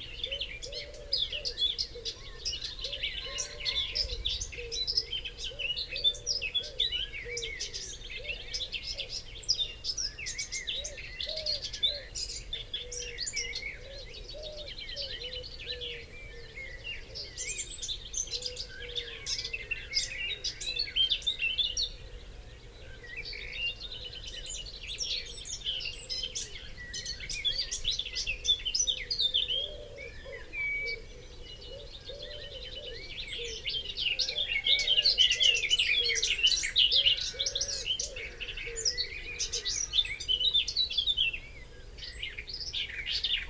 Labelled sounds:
Garden Warbler (Sylvia borin)
- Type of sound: song